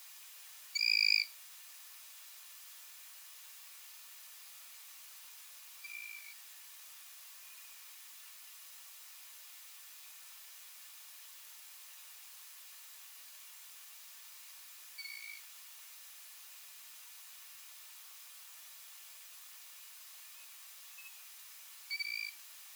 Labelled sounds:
White-bellied Pygmy Tyrant (Myiornis albiventris)
- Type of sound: call
- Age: adult
- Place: Machariapo Valley between Sepia and Sipla, Franz Tamayo, Bolivia
- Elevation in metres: 900
- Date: 2023-10-25 07:14
- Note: different from recorded earlier